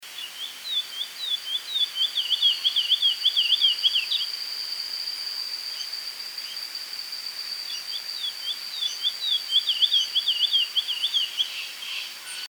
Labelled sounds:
Olive-crowned Yellowthroat (Geothlypis semiflava)
- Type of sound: song
- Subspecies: semiflava
- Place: Buenaventura NR, El Oro, Ecuador
- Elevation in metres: 500
- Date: 2018-03-24